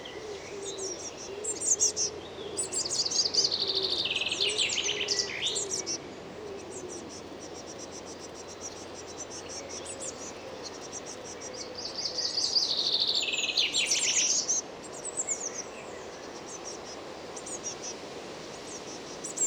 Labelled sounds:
Common Chaffinch (Fringilla coelebs)
- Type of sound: song